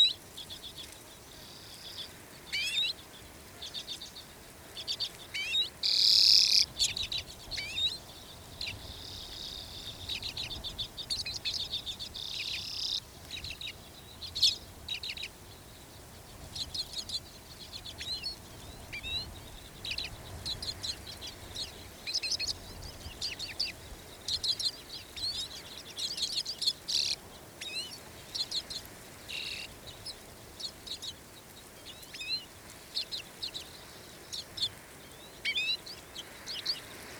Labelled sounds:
Arctic Redpoll (Acanthis hornemanni)